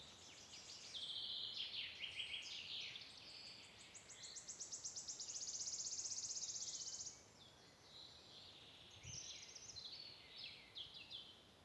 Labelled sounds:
Wood Warbler (Phylloscopus sibilatrix)
- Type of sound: song
- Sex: male
- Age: adult
- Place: Borinka, Malacky District, Bratislava Region, Slovakia
- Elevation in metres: 440
- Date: 2023-05-03 10:30
- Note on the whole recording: an oak-beech forest, cloudy and windy, +17 degrees Celsius, high-passed